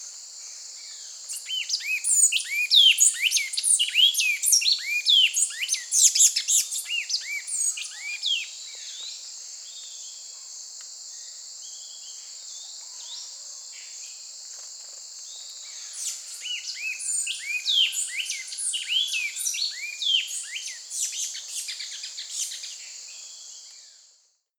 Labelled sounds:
Grey-headed Tanager (Eucometis penicillata)
- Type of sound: song
- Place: Reserva Natural Palmarí, Rio Javarí, AM, Brazil
- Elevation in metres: 80
- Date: 2018-10-01 16:00